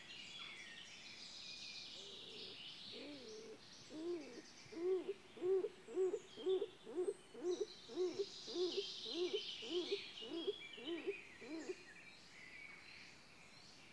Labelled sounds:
Stock Dove (Columba oenas)
- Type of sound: song
- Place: Lummelunda, Gotland, Sweden
- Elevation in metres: 0
- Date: 2015-05-28 07:06
- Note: High up in a dead tree in the grove